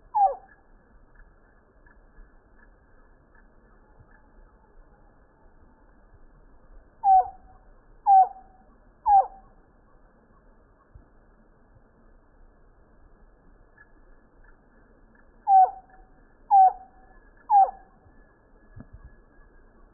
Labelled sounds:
Amazonian Antpitta (Hylopezus berlepschi)
- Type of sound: song